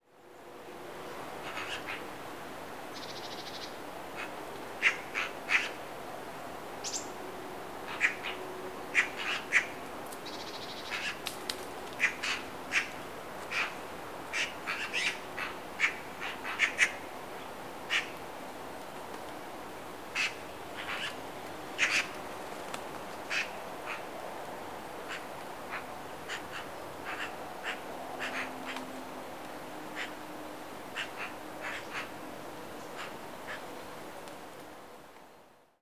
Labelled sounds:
Eurasian Magpie (Pica pica)
- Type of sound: call
- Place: Gemeinde Schlins (near Schlins), Feldkirch, Vorarlberg, Austria
- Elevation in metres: 550
- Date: 2021-12-13 12:00